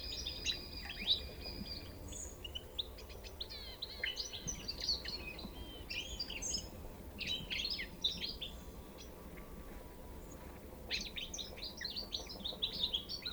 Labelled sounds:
European Goldfinch (Carduelis carduelis)